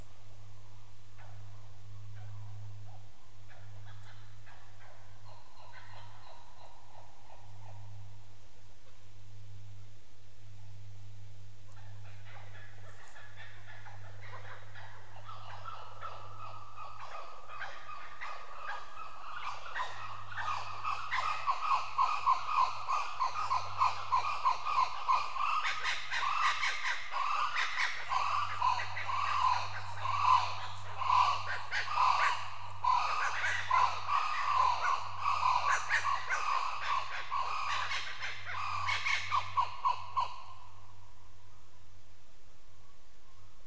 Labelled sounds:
Blue-winged Kookaburra (Dacelo leachii)
- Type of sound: call, duet, song
- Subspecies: leachii
- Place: TFM19, Kakadu, West Arnhem Shire, Northern Territory, Australia
- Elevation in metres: 40
- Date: 2018-06-23 6:50
- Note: starts around 0:15 secs